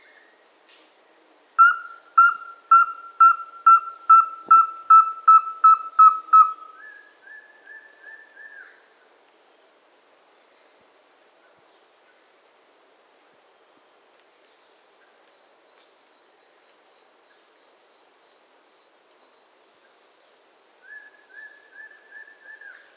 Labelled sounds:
Rusty-belted Tapaculo (Liosceles thoracicus)
- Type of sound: song
- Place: Reserva Natural La Isla Escondida, Orito, Putumayo, Colombia
- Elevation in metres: 850
- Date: 2019-01-02 09:30